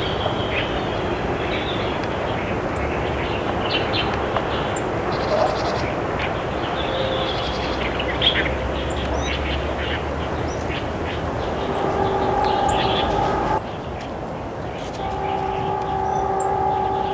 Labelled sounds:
Yellow-browed Bunting (Emberiza chrysophrys)
- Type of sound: call